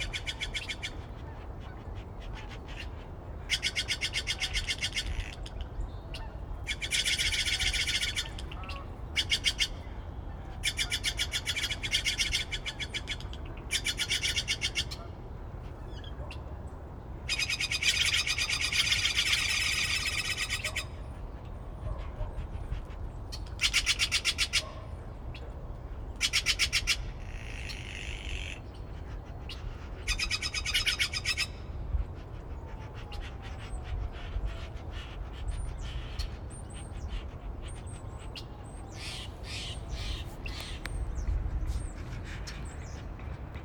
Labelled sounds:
Steller's Jay (Cyanocitta stelleri)